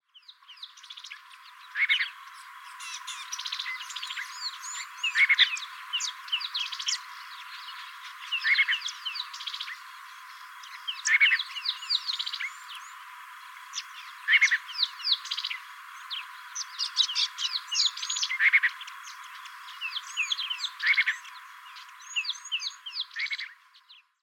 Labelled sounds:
Cape Robin-Chat (Cossypha caffra)
- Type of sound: alarm call
- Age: adult
- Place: Moqhaka Local Municipality, Northern Free State, Free State, South Africa
- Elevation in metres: 1300
- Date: 2021-03-11 07:00